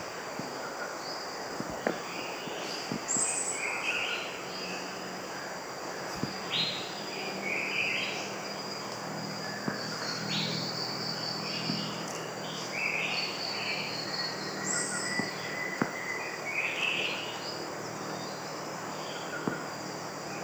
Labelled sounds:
Orange-breasted Trogon (Harpactes oreskios)
- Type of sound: song
- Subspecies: uniformis
- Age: adult
- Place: Khao Sok National Park, Surat Thani, Thailand
- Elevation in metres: 80
- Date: 2024-03-07 07:00